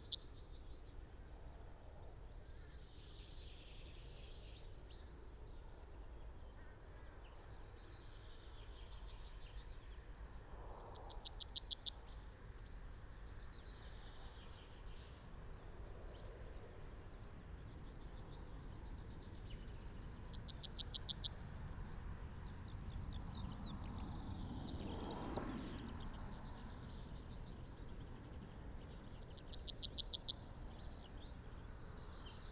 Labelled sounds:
Yellowhammer (Emberiza citrinella)